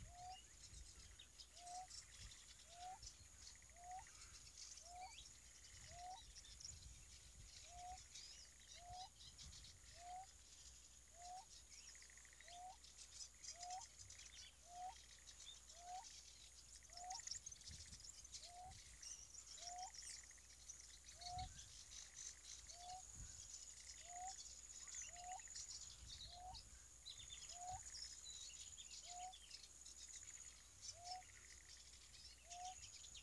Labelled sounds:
Red-chested Flufftail (Sarothrura rufa)
- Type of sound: song